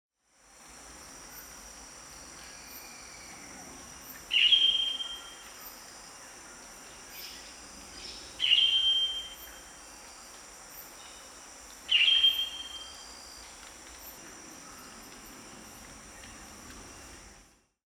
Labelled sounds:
Golden Myna (Mino anais)
- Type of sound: call
- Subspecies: anais
- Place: near Malagufuk, Klasow Valley, Sorong, Papua Barat, Indonesia
- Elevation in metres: 100
- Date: 2019-08-17 08:30